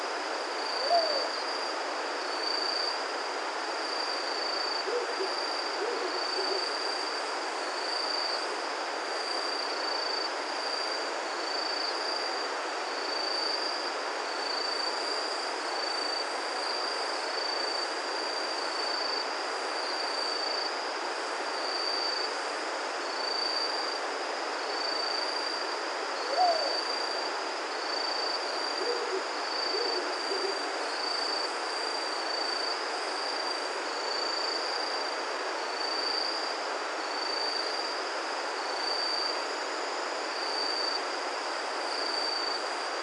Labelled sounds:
African Wood Owl (Strix woodfordii)
- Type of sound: call
- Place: Mafuta_camp_site_forest_edge_near_Mafuta_village_South_Ukingu_(aka_Nguru)_Tanzania, Tanzania
- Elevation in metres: 603
- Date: 2021-08-16 4:06